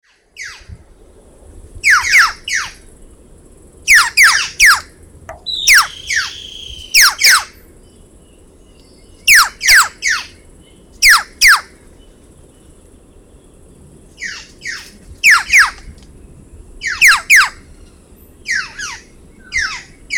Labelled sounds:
Black-chested Jay (Cyanocorax affinis)
- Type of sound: call
- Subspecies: affinis
- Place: Finca Los Cactos, Tocaima, Cundinamarca, Colombia
- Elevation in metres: 380
- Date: 2022-04-24 12:07
- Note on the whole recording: Single individual